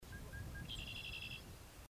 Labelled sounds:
Red-winged Blackbird (Agelaius phoeniceus)
- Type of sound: call
- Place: Charles Ilsley Park, Oakland County, Michigan, United States
- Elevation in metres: 280
- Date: 2016-05-18 09:30
- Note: Before the Black-winged Blackbird, I heard just once, from a distance, this low "pep pep pep" At first I thought of Black billed Cuckoo, but it doesn't sound like it. Worst case is just a frog